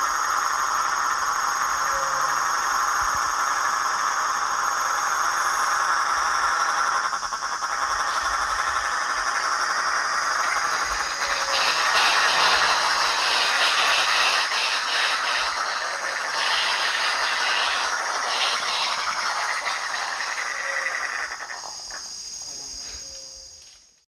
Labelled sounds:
Greater Ani (Crotophaga major)
- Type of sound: call